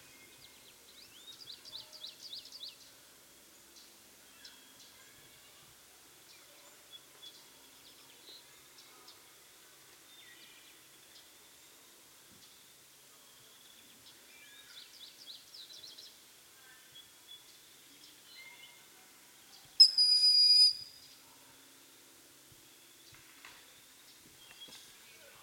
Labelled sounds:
Broad-winged Hawk (Buteo platypterus)
- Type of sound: call